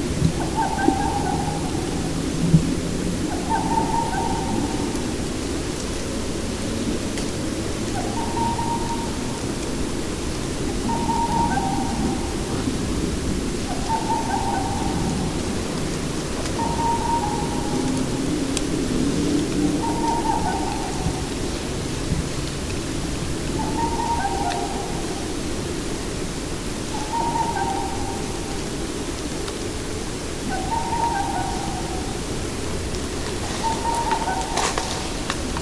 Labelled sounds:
Boreal Owl (Aegolius funereus)
- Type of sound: song